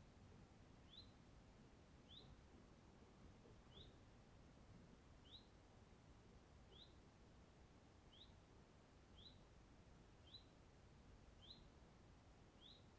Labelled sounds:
Common Chiffchaff (Phylloscopus collybita)